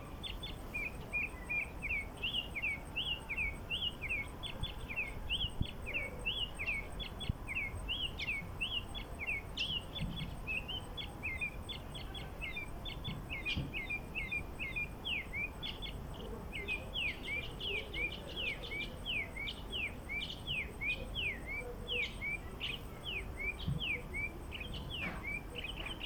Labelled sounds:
African Thrush (Turdus pelios)
- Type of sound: song